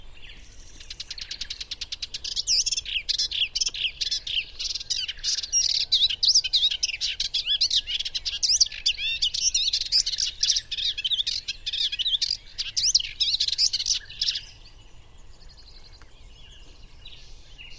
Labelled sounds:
Melodious Warbler (Hippolais polyglotta)
- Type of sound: human voice, song
- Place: Prieuré de Marcevol, Arboussols, Pyrénées-Orientales, Occitanie, France
- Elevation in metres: 550
- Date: 2017-05-26 09:00